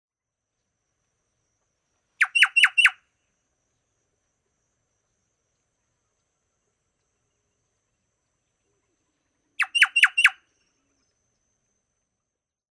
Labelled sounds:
Papyrus Gonolek (Laniarius mufumbiri)
- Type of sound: song
- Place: Mabamba Swamp, Uganda
- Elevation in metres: 1100
- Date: 2018-08-03 16:00